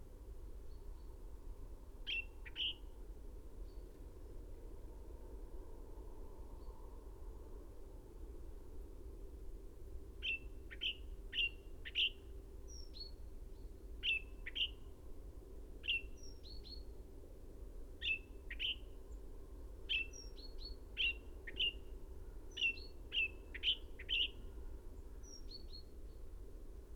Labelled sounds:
Song Thrush (Turdus philomelos)
- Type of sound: song